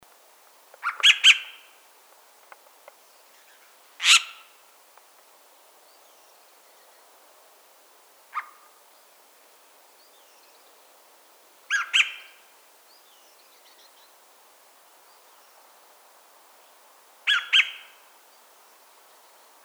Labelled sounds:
Siberian Jay (Perisoreus infaustus)
- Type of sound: call
- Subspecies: sibericus
- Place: Erdene, Ulaanbaatar (approx location), Mongolia
- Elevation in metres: 2000
- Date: 2019-05-21 09:39